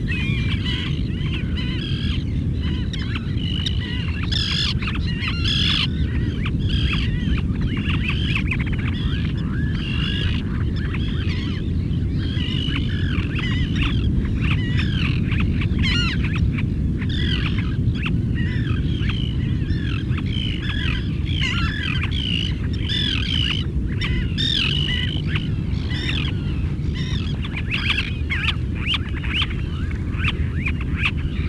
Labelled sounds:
Semipalmated Plover (Charadrius semipalmatus)
- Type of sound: call